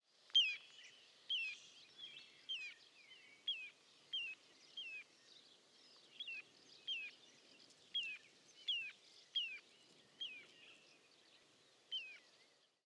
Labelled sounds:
Little Ringed Plover (Charadrius dubius)
- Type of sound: call
- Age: adult
- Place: Ribera d'Ebre (near Garcia), Tarragona, Catalunya, Spain
- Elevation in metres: 50
- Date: 2021-06-06 18:00